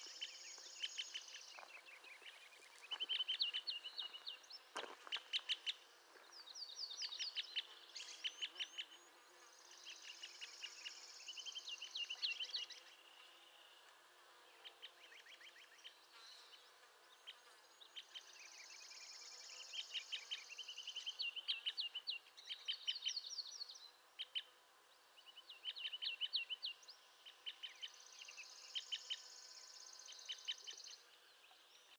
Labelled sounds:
Cassia Crossbill (Loxia sinesciuris)
- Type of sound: call